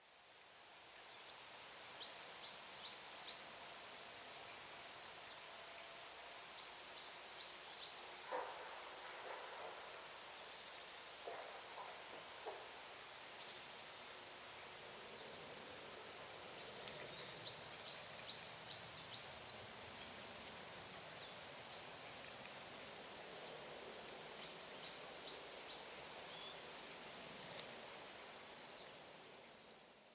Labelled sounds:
Coal Tit (Periparus ater)
- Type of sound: song
- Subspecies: ater
- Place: Cornelly, Péron, Ain, France
- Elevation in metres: 480
- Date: 2014-01-10 09:30